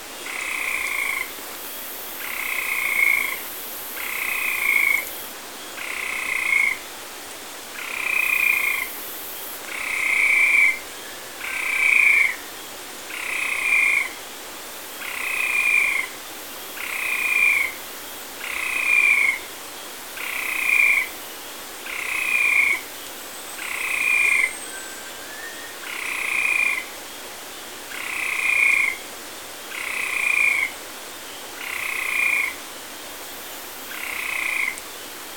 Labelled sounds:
Stiles's Tapaculo (Scytalopus stilesi)
- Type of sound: song
- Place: Aranzazu (Caldas), Colombia
- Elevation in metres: 2500
- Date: 2024-03-02 08:08